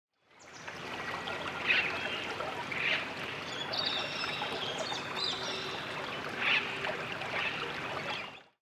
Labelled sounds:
Superb Parrot (Polytelis swainsonii)
- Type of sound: flight call
- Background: Galah (Eolophus roseicapilla)
- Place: Darlington Point, New South Wales, Australia
- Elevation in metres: 130
- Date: 2013-09-22 09:00